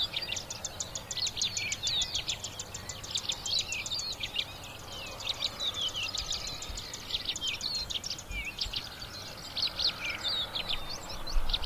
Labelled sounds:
Melodious Lark (Mirafra cheniana)
- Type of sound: song